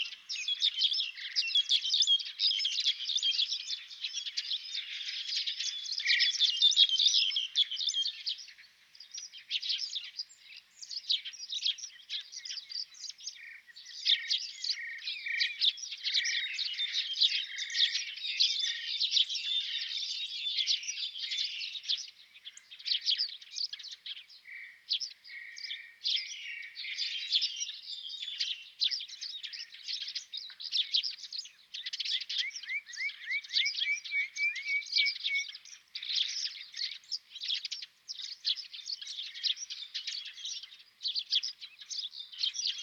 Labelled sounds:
Black-collared Starling (Gracupica nigricollis)
- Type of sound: song
- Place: Farm, Fengxian, Shang Hai Shi, China
- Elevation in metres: 0
- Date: 2024-03-24 09:29